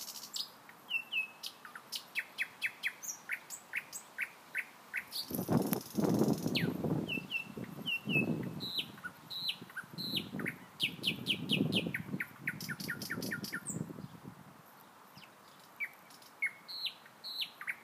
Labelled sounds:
Thrush Nightingale (Luscinia luscinia)
- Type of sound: song